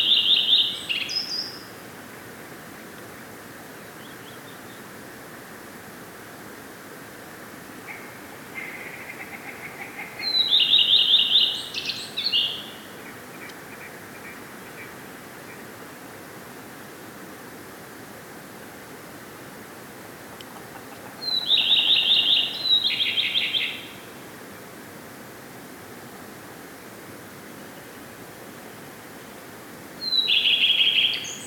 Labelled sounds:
Common Redstart (Phoenicurus phoenicurus)
- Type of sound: song